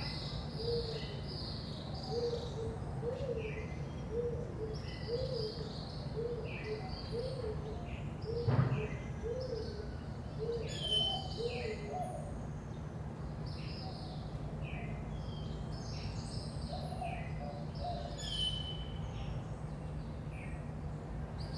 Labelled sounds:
Greater Antillean Grackle (Quiscalus niger)